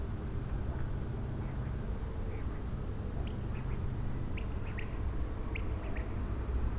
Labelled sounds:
Common Quail (Coturnix coturnix)
- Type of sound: nocturnal flight call, song
- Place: Fléron, Liège, Wallonie, Belgium
- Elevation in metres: 200
- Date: 2022-08-09 02:15